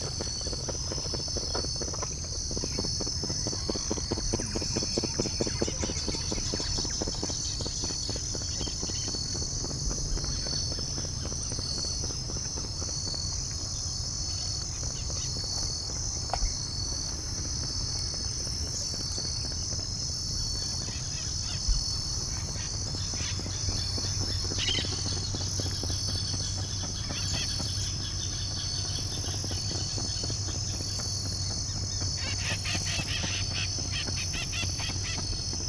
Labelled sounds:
Spotted Rail (Pardirallus maculatus)
- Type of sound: call